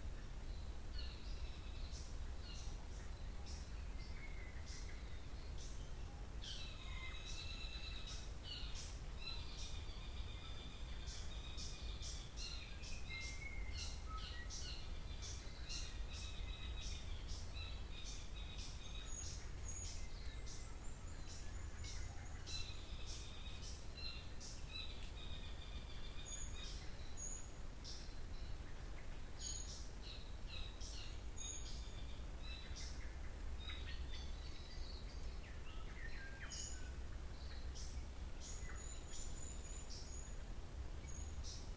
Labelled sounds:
Stitchbird (Notiomystis cincta)
- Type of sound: call